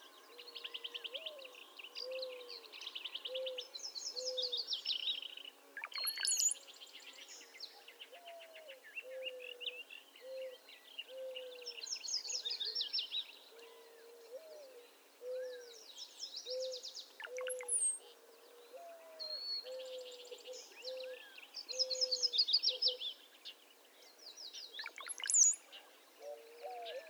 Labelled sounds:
Brown-headed Cowbird (Molothrus ater)